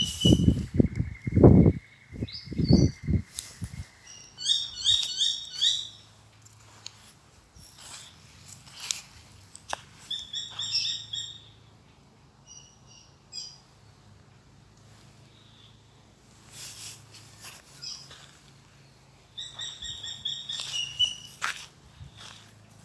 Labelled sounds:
Spangled Drongo (Dicrurus bracteatus)
- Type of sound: song